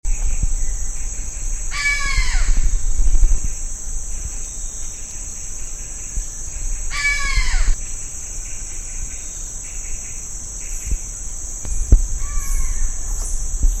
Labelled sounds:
Black Caracara (Daptrius ater)
- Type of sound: flight call
- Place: Careiro, Amazonas, Brazil
- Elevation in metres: 20
- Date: 2010-06-05 10:00